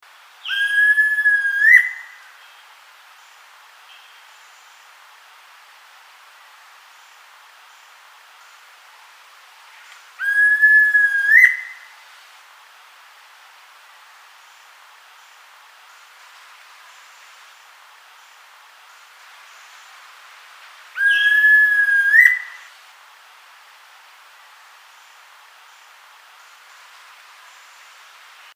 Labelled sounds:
Eared Pitta (Hydrornis phayrei)
- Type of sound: song
- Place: Cuc Phuong National Park, Vietnam
- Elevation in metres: 500
- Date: 2010-03-19